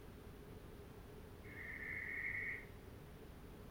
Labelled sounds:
Western Barn Owl (Tyto alba)
- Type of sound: flight call
- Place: Trédrez-Locquémeau, Côtes-d'Armor, Bretagne, France
- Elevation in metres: 10
- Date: 2019-06-30 23:30